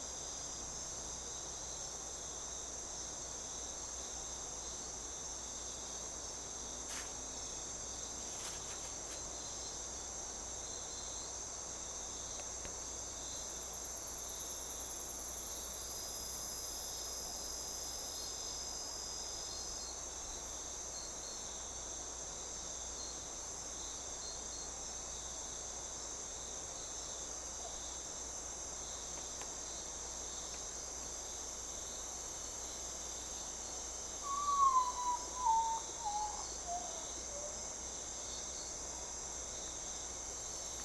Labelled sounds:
Common Potoo (Nyctibius griseus)
- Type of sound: song